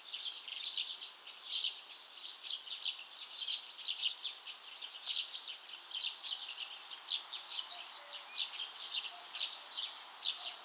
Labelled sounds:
Eurasian Tree Sparrow (Passer montanus)